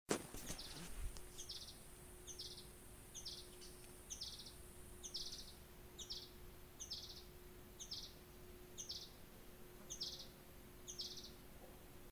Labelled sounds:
Ultramarine Flycatcher (Ficedula superciliaris)
- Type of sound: call
- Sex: male
- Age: adult
- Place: Dadra and Nagar Haveli Wildlife Sanctuary, India
- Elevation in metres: 70
- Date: 2021-01-02 16:00